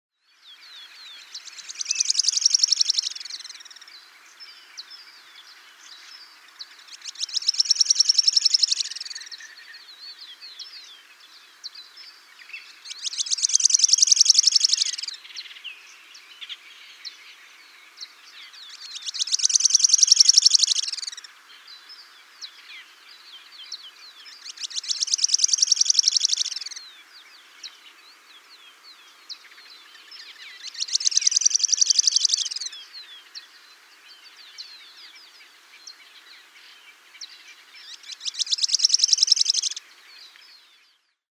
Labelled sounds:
Sharp-billed Canastero (Asthenes pyrrholeuca)
- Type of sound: song
- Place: Laguna Sofia, Puerto Natales, XII Región, Chile
- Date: 2018-12-13 08:00